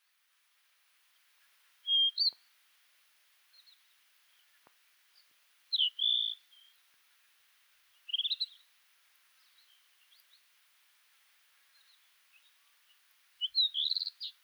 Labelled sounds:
Rufous-tailed Scrub Robin (Cercotrichas galactotes)
- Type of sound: song
- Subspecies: minor
- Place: Lompoul, Louga Region, Senegal
- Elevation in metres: 20
- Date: 2017-03-11 11:00
- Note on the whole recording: Presumed to be resident subspecies rather than a migrant nominate. Different bird than XC360428